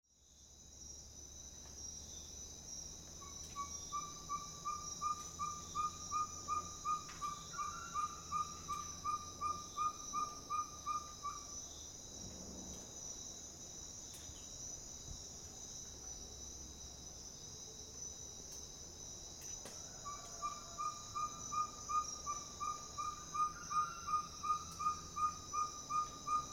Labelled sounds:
Ferruginous Pygmy Owl (Glaucidium brasilianum)
- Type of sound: song
- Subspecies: ridgwayi
- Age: adult
- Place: Cerro Lodge, Tarcoles, Puntarenas, Costa Rica
- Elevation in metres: 70
- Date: 2021-07-19 03:00